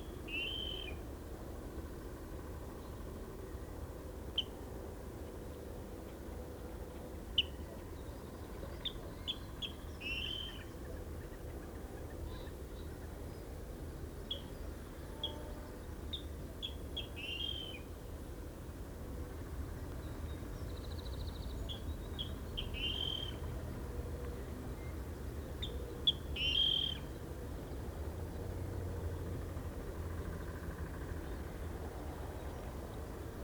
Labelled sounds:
Water Rail (Rallus aquaticus)